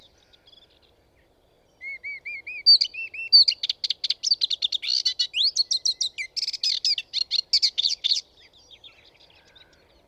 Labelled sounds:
Moustached Warbler (Acrocephalus melanopogon)
- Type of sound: song
- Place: Saint-Martin-de-Crau, Bouches-du-Rhone, Provence-Alpes-Côte d'Azur, France
- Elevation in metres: 10
- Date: 2018-04-02 17:00